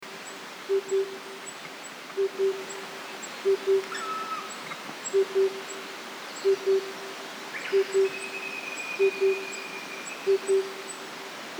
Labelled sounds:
Oriental Cuckoo (Cuculus optatus)
- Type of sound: call
- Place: Sekihoku Pass, Kitami, Hokkaido Prefecture, Japan
- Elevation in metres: 1000
- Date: 2013-06-22 12:05
- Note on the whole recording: [this track includes Black Woodpecker that is uploaded separately as XC155684, and Eurasian Wren XC155683] The cuckoo was calling from a tall pine about 50m distant, which means that its song is not particularly loud